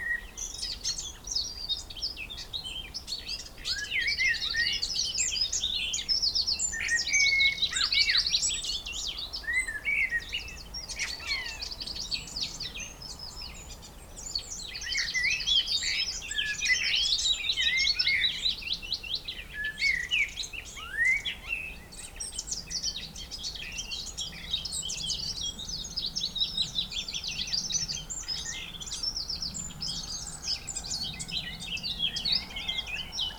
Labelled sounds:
Common Blackbird (Turdus merula)
- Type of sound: song